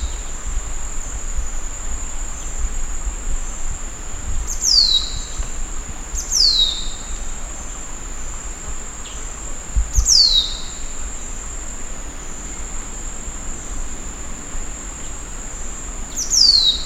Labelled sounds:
White-throated Shrike-Tanager (Lanio leucothorax)
- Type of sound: song